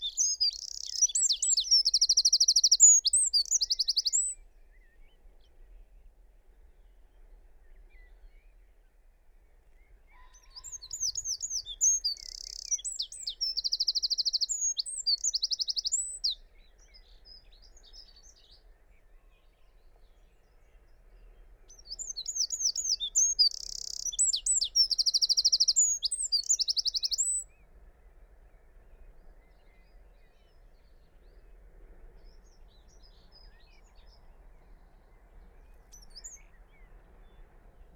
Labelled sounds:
Eurasian Wren (Troglodytes troglodytes)
- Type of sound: song